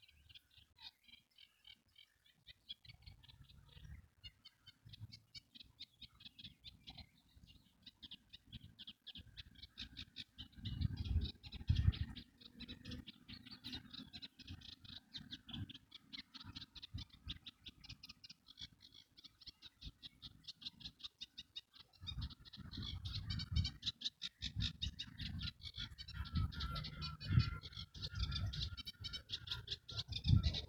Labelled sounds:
Eurasian Reed Warbler (Acrocephalus scirpaceus)
- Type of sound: song